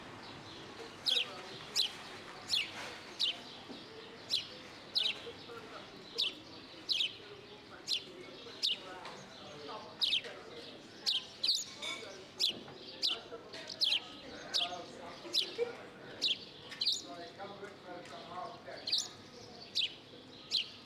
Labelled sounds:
Spanish Sparrow (Passer hispaniolensis)
- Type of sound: song
- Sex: male
- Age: adult
- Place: Lesvos, Skala Kallonis and environment, Greece
- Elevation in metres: 0
- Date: 2023-05-04 19:07
- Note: In the village